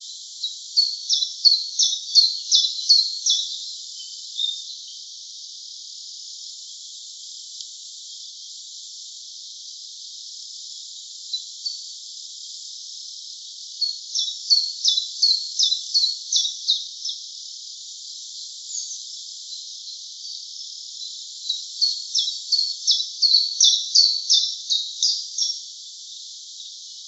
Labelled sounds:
Common Chiffchaff (Phylloscopus collybita)
- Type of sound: call
- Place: Pagolle, Pyrénées-Atlantiques, Aquitaine, France
- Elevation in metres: 600
- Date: 2013-07-24 11:00
- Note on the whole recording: Having thought at first of a Phylloscopus collybita, I realize then that it is maybe a Certhia familiaris. What do you think about it?